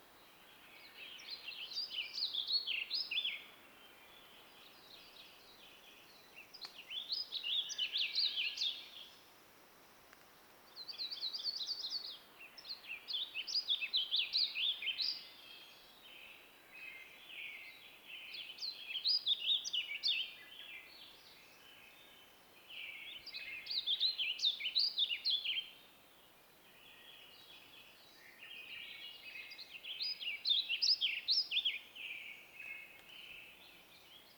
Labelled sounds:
Warbling Vireo (Vireo gilvus)
- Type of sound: song
- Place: Domano Park, Canada
- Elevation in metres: 600
- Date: 2022-06-12 06:00